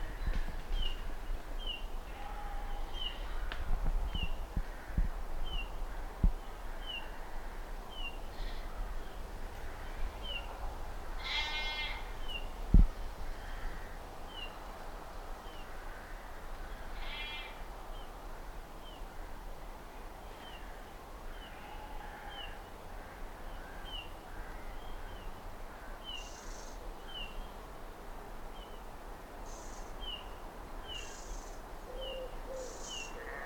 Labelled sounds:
Eurasian Bullfinch (Pyrrhula pyrrhula)
- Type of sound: call
- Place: Bartholomew's Wood, Postling Wents, Kent, England, United Kingdom
- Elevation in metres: 100
- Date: 2022-06-21 10:00